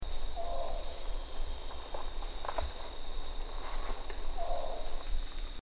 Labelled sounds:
Zigzag Heron (Zebrilus undulatus)
- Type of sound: song
- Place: Rebio do Gurupi, Brazil
- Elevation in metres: 80
- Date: 2018-06-22 05:30